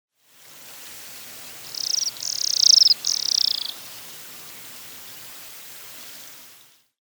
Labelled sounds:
Craveri's Murrelet (Synthliboramphus craveri)
- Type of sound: call
- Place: South Shores Park, Mission Bay, San Diego County, California, United States
- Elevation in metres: 0
- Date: 2021-09-27 12:09
- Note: lone bird, it would make these short trills once every few minutes